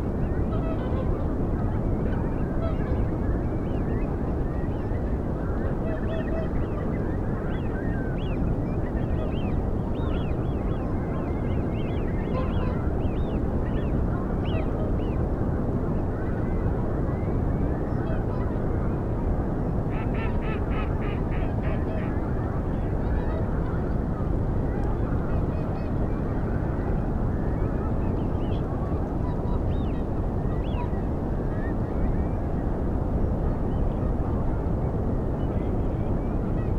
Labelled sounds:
Whooper Swan (Cygnus cygnus)